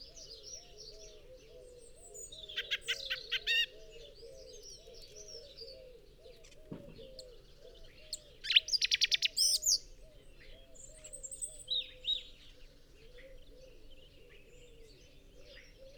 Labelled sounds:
Song Thrush (Turdus philomelos)
- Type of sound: song